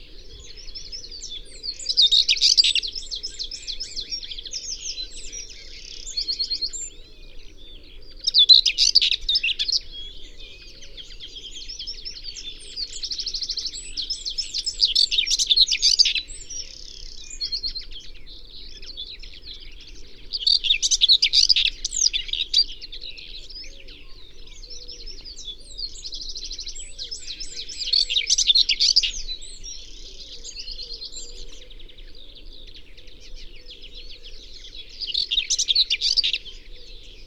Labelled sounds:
Common Whitethroat (Curruca communis)
- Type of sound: song